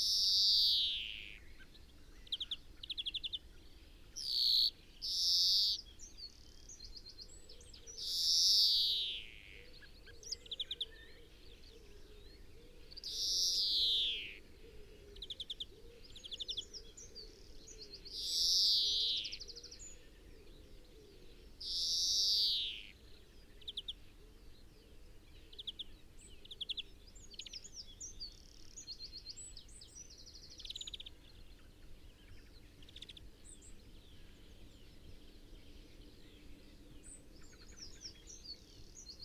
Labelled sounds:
European Greenfinch (Chloris chloris)